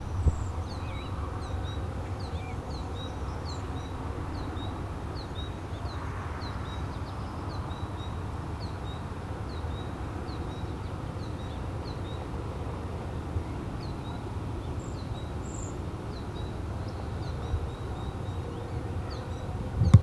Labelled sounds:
American Goldfinch (Spinus tristis)
- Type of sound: call
- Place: Cut Bank, Glacier County, Montana, United States
- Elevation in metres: 1100
- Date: 2016-08-16 07:14